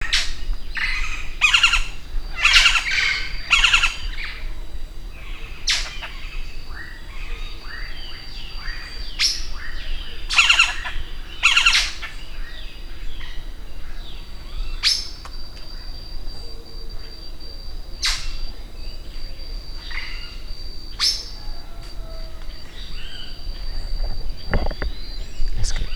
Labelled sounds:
Black-headed Saltator (Saltator atriceps)
- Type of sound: call
- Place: Cristo Rey, Cayo District, Belize
- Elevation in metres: 110
- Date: 2023-04-23 05:47